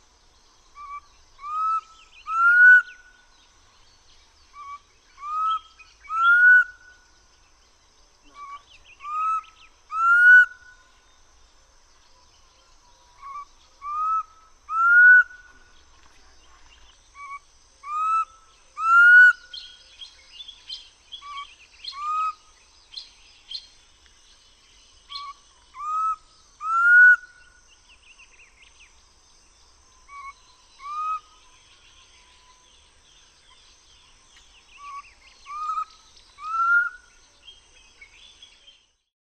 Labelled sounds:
Black Cuckoo (Cuculus clamosus)
- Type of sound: song